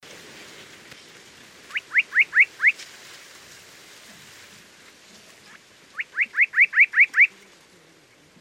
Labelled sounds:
Spot-breasted Parrotbill (Paradoxornis guttaticollis)
- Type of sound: song
- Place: Doi Ang Khang, North Western Thailand, Thailand
- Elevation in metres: 1400
- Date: 2015-02-16 09:30